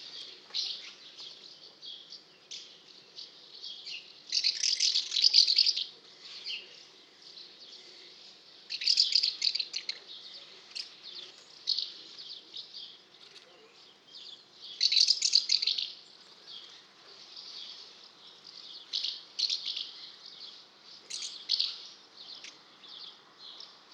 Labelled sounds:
Common House Martin (Delichon urbicum)
- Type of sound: call